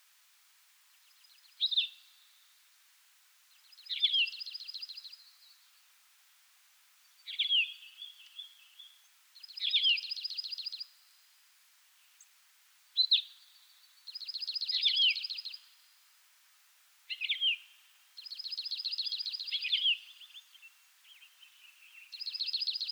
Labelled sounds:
Cassin's Finch (Haemorhous cassinii)